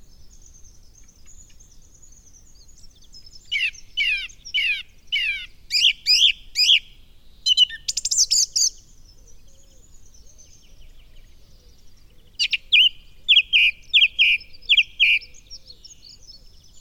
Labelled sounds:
Song Thrush (Turdus philomelos)
- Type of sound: song